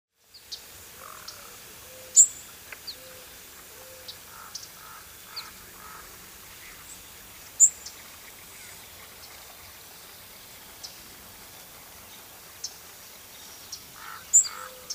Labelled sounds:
White-crowned Sparrow (Zonotrichia leucophrys)
- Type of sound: call
- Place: Otay Lakes, San Diego Co., California, United States
- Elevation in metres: 140
- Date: 2018-02-10 07:33
- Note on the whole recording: seeps